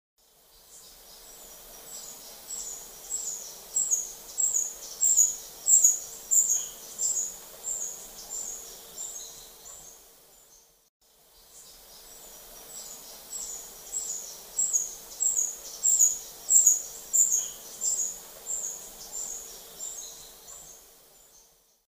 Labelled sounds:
Brown Inca (Coeligena wilsoni)
- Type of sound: flight call
- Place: Esmeraldas: San Vicente Alto, Cordillera de Lachas, Cotacachi-Cayapas Ecological Reserve, Ecuador
- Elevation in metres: 1750